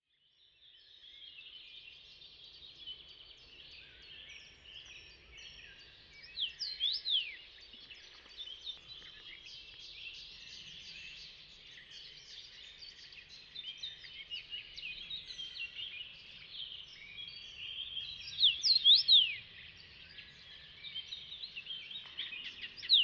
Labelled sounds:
Common Rosefinch (Carpodacus erythrinus)
- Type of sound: song
- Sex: male
- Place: Zeewolde, Zeewolde, Flevoland, Netherlands
- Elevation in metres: 0
- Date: 2022-05-30 19:01